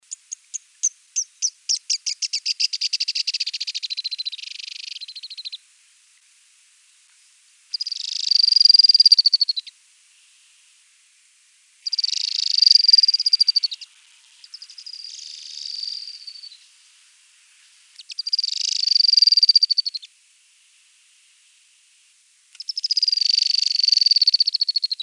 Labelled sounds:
Rusty-vented Canastero (Asthenes dorbignyi)
- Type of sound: call, song
- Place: Road to Amaicha, Tafí del Valle, Tucumán, Argentina
- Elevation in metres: 2300
- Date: 1983-12-22 19:00